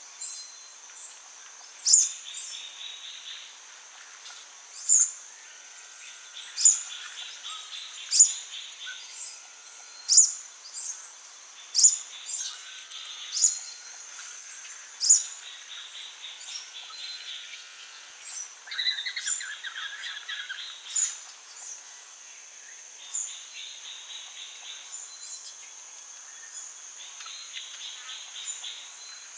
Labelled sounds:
Little Green Sunbird (Anthreptes seimundi)
- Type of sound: call